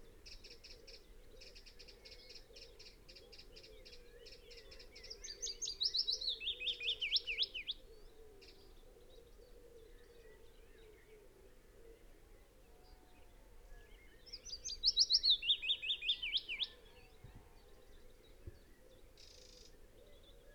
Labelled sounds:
Willow Warbler (Phylloscopus trochilus)
- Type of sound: song